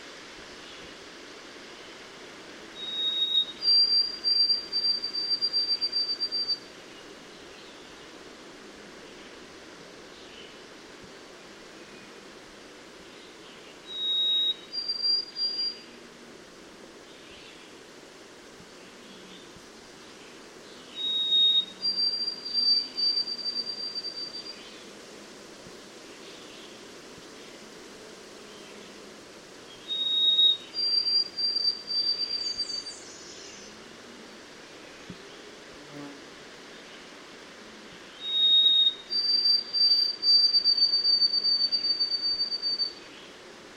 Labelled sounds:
White-throated Sparrow (Zonotrichia albicollis)
- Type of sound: song
- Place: Thickwood Hills, Leask No. 464 (near Krydor), Saskatchewan, Canada
- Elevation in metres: 600
- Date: 2016-06-28 08:27
- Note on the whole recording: The bird was singing from 10' up in closed canopy woodland (trembling aspen, balsam poplar) with understory of hazelnut and other shrubs/herbs, close to a slough